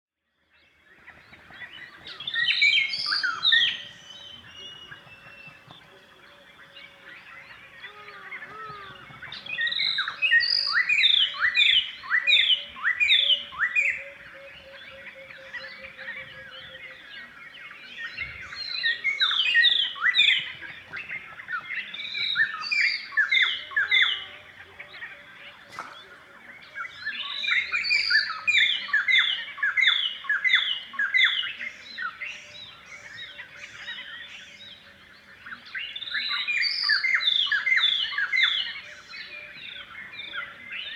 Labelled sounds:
White-browed Robin-Chat (Cossypha heuglini)
- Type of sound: song
- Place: Kafue National Park, Zambia
- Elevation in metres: 1100
- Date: 2023-08-25 06:30